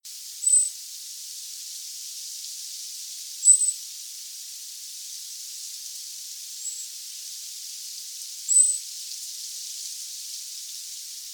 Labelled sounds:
Common Blackbird (Turdus merula)
- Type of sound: call
- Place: Gedser, Kroghage, Denmark
- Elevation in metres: 3
- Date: 2017-11-04 09:32
- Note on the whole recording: Call from mainly on bird in dense foliage (second bird more sporadic calling). Think it is unusual high pitch - any comments? Filtering option 'high pass' used in Audacity. In addition, a volume increase applied